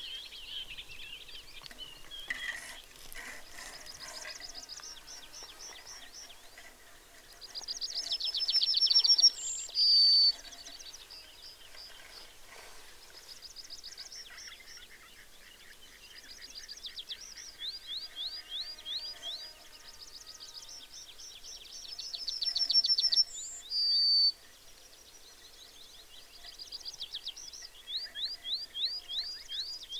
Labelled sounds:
Yellowhammer (Emberiza citrinella)
- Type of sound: song